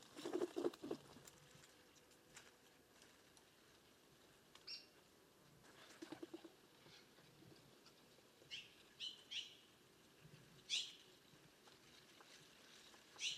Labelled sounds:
Mexican Jay (Aphelocoma wollweberi)
- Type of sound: call